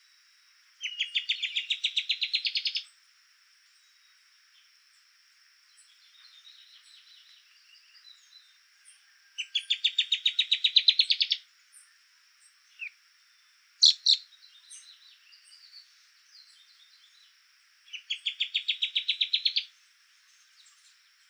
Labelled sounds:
Pacific Antwren (Myrmotherula pacifica)
- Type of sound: call, song
- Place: Pichincha: Mindo 1275 m, Ecuador
- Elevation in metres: 1300
- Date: 2023-03-31 11:00